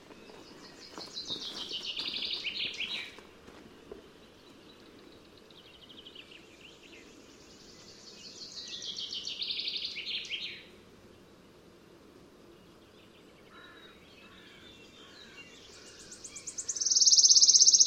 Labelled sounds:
Wood Warbler (Phylloscopus sibilatrix)
- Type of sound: song